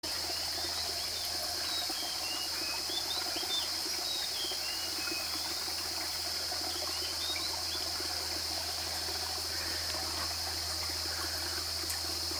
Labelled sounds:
Philippine Magpie-Robin (Copsychus mindanensis)
- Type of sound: song
- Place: Puerto Galera, Oriental Mindoro, MIMAROPA, Philippines
- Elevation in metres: 340
- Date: 2016-10-11 07:30